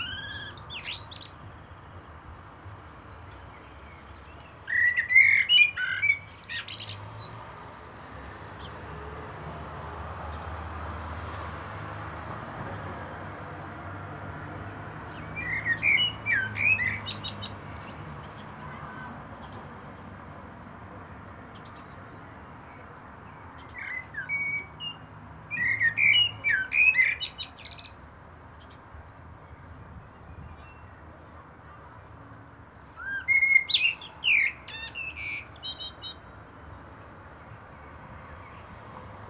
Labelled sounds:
Common Blackbird (Turdus merula)
- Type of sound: song